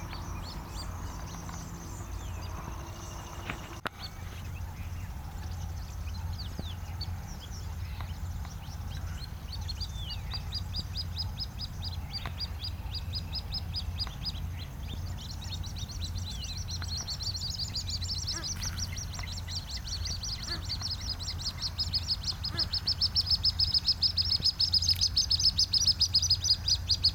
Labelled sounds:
Little Grebe (Tachybaptus ruficollis)